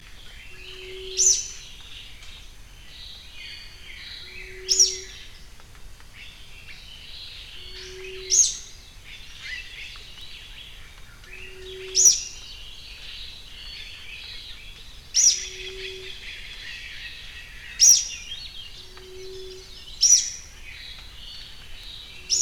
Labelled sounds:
Scaly-throated Foliage-gleaner (Anabacerthia variegaticeps)
- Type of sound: call
- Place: Valle Nacional road, Oaxaca, Mexico
- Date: 2003-04-16 08:45
- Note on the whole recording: ID certainty 100%. (Archiv. tape 168 side A track 27 seq. B)